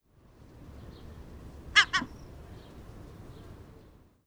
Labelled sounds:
European Herring Gull (Larus argentatus)
- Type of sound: flight call
- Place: Tartu, Tartu City, Tartu maakond, Estonia
- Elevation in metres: 70
- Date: 2021-06-10 19:00